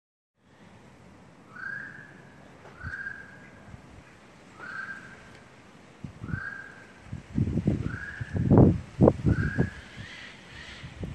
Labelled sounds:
Eurasian Jay (Garrulus glandarius)
- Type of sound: alarm call, call
- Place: Amsterdam, Amsterdam, Noord-Holland, Netherlands
- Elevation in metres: 10
- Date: 2017-03-23 09:30